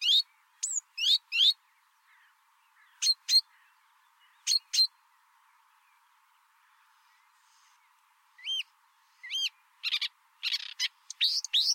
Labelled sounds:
Marsh Warbler (Acrocephalus palustris)
- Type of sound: song